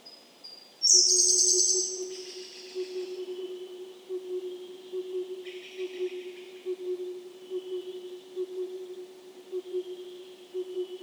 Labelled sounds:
Siberian Blue Robin (Larvivora cyane)
- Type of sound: song